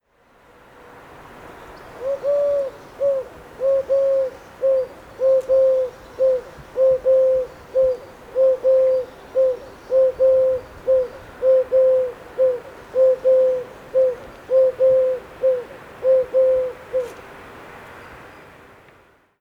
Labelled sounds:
Eurasian Collared Dove (Streptopelia decaocto)
- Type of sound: song
- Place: Marseille, Bouches-du-Rhône, Provence-Alpes-Côte d'Azur, France
- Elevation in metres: 110
- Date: 2015-04-19 07:00